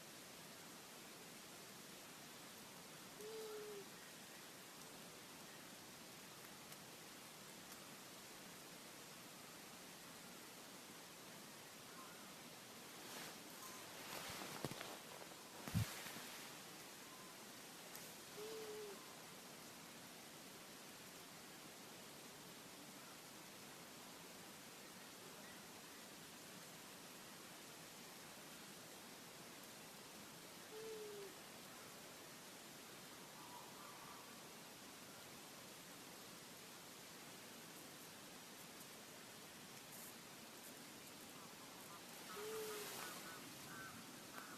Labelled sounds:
Long-eared Owl (Asio otus)
- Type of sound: song